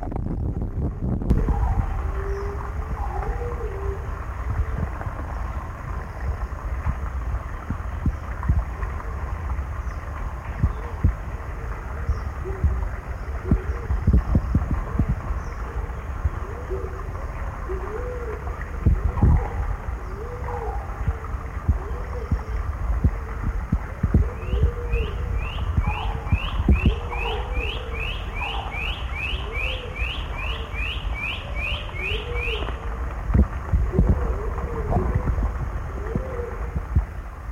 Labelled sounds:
Rufous Paradise Flycatcher (Terpsiphone cinnamomea)
- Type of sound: song